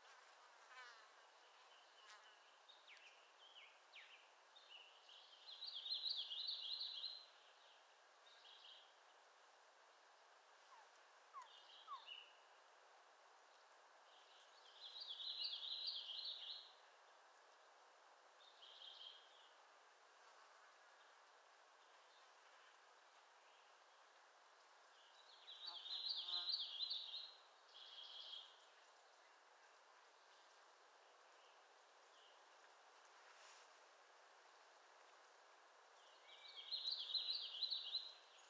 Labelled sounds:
Mountain Trogon (Trogon mexicanus)